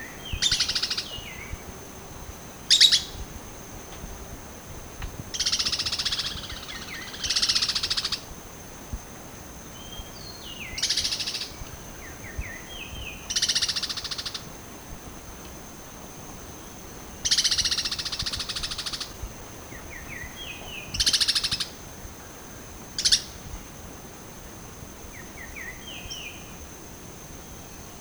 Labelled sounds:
Zeledon's Antbird (Percnostola zeledoni)
- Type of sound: call